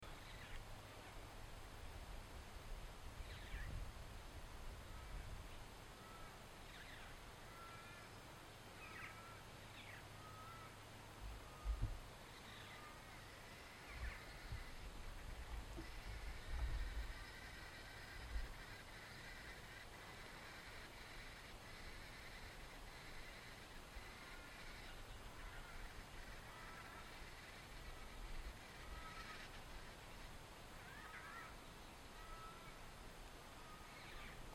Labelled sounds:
Black-faced Cuckooshrike (Coracina novaehollandiae)
- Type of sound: call
- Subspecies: melanops
- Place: Long Forest, Victoria, Australia
- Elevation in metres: 170
- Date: 2014-11-22 10:00
- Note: Several birds calling from high in trees. One adult was seen